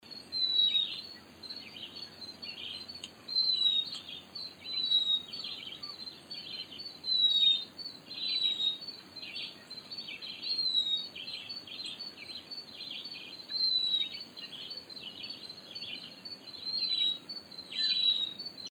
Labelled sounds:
Unicolored Antwren (Myrmotherula unicolor)
- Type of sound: call
- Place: Jardim Melvi, Praia Grande, São Paulo, Brazil
- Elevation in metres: 10
- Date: 2016-12-27 05:00